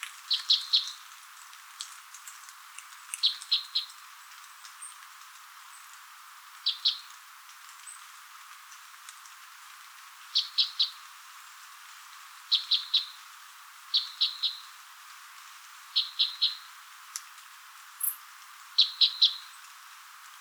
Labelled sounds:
Red Crossbill (Loxia curvirostra)
- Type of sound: call